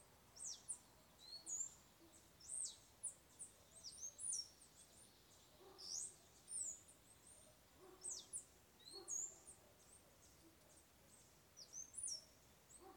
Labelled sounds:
Grey-browed Brushfinch (Arremon assimilis)
- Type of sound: song